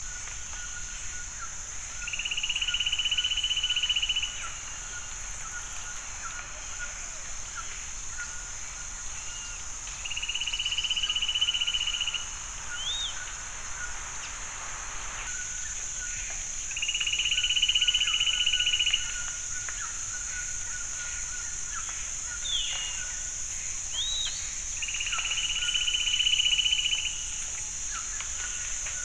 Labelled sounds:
Trilling Gnatwren (Ramphocaenus melanurus)